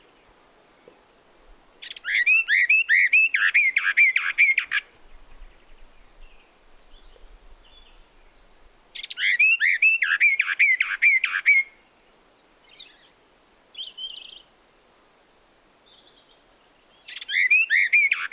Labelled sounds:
Western Orphean Warbler (Curruca hortensis)
- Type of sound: song
- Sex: male
- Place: Sierra de las Nieves (zona Quejigales) Málaga, Andalucía, Spain
- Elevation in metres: 1400
- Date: 2021-05-14 10:00